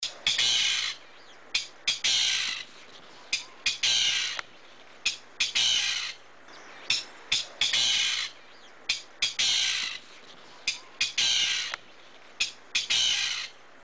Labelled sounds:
Mangrove Rail (Rallus longirostris)
- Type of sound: call
- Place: Bairro do Guaraú, Peruíbe-SP, Brazil
- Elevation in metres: 0
- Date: 2006-11-26 17:45